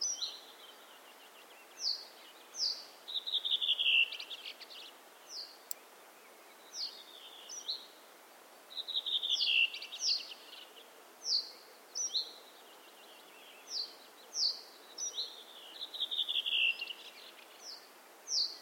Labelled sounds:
Redwing (Turdus iliacus)
- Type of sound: song